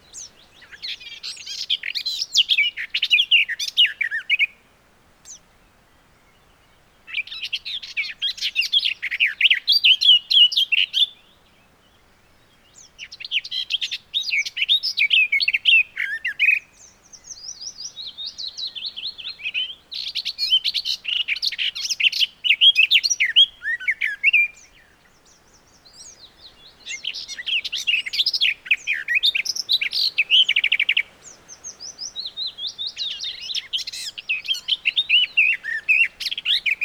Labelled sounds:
Garden Warbler (Sylvia borin)